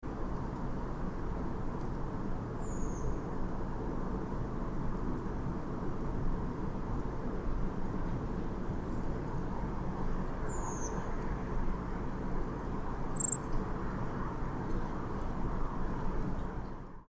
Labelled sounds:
Common Blackbird (Turdus merula)
- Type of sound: nocturnal flight call
- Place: Pihlajamäki, Helsinki, Uusimaa, Finland
- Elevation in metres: 40
- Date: 2024-04-01 00:30